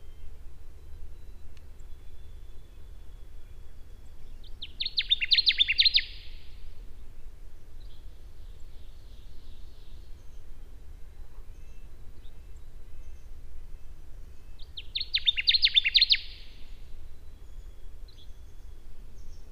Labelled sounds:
Connecticut Warbler (Oporornis agilis)
- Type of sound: song